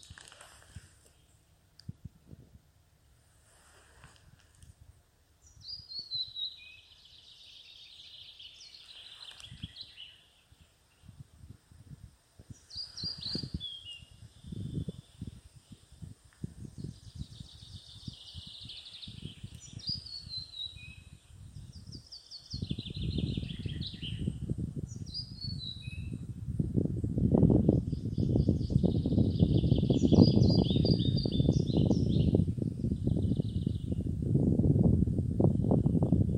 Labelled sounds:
European Pied Flycatcher (Ficedula hypoleuca)
- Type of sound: song